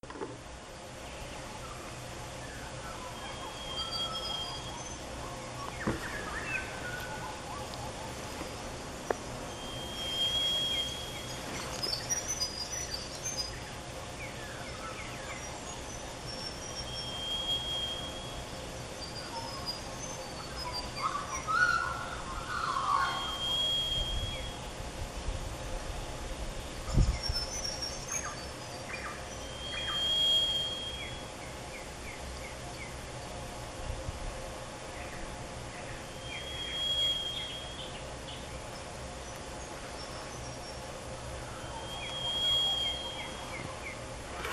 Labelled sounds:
Olive Whistler (Pachycephala olivacea)
- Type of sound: song
- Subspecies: olivacea
- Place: Tarwin Lower, Victoria, Australia
- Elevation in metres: 10
- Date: 2015-09-18 12:00
- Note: Bird hiding in dense vegetation making very plaintive-call